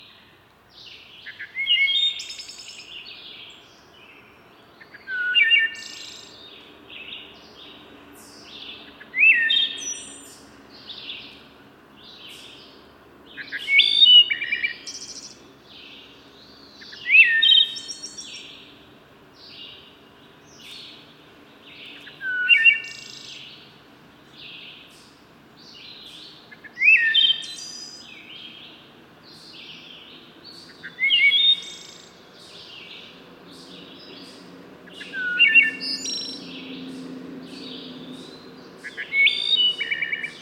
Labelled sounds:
Wood Thrush (Hylocichla mustelina)
- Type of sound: song
- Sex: male
- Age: adult
- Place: Cow Path Lane, Hollis, Hillsborough County, New Hampshire, United States
- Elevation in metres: 90
- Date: 2021-05-28 06:30